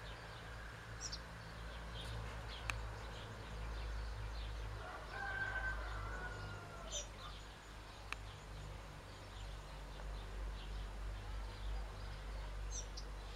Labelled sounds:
Spotted Flycatcher (Muscicapa striata)
- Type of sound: song